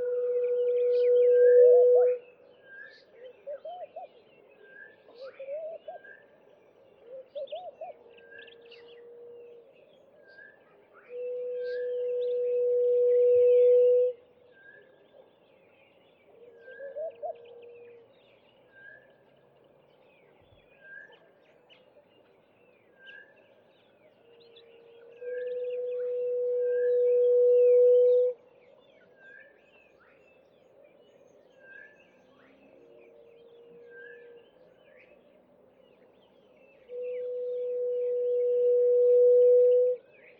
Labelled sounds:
Buff-spotted Flufftail (Sarothrura elegans)